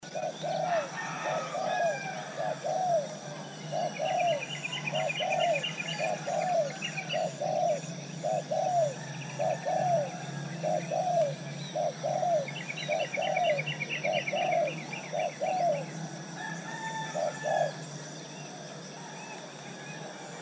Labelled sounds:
Spotted Dove (Spilopelia chinensis)
- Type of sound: song
- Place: Villa Sawah Guesthouse, Penestanan, Ubud, Bali, Indonesia
- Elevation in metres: 200
- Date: 2016-03-07 06:30
- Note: Singing from rooftop at guesthouse. Noise below 150Hz filtered to remove E-M hum